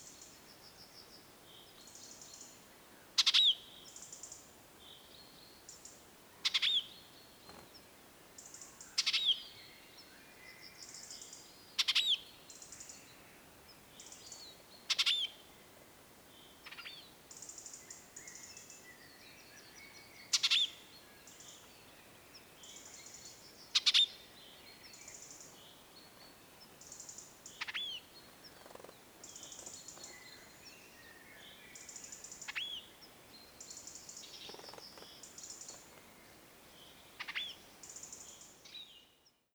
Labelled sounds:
Icterine Warbler (Hippolais icterina)